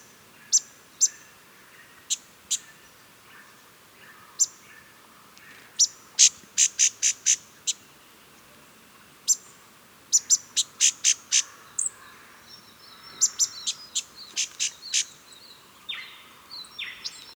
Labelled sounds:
Brown Thornbill (Acanthiza pusilla)
- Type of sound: call